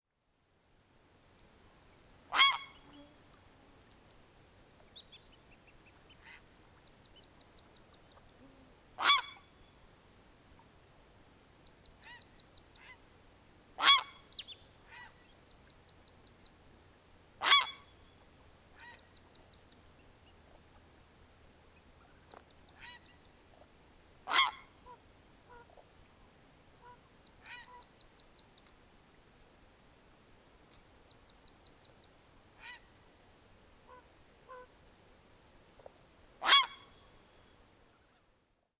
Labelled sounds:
Grey Heron (Ardea cinerea)
- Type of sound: call
- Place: Gmina Krzywiń (near Krzywiń), Powiat kościański, Wielkopolskie, Poland
- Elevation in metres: 70
- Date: 2021-08-11 20:37